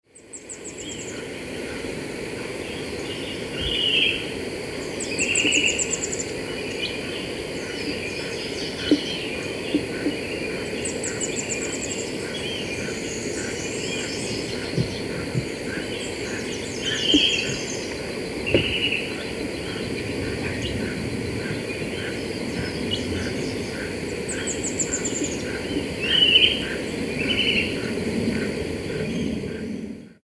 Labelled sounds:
Spotted Woodcreeper (Xiphorhynchus erythropygius)
- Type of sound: call
- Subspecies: aequatorialis
- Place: Pichincha: ridge between Río Mindo and Río Nambillo, 3 km SE Mindo, Ecuador
- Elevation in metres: 1540
- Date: 1995-08-24 07:30